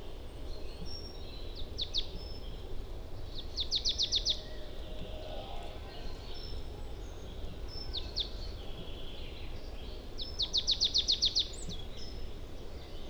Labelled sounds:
Marsh Tit (Poecile palustris)
- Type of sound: song